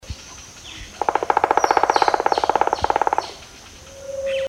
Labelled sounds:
Lineated Woodpecker (Dryocopus lineatus)
- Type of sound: Drumming
- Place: Finca La Pradera, Parroquia Remolinos, Municipio Puerto Lopez, Meta, Colombia
- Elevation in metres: 400
- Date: 2000-04-17 06:25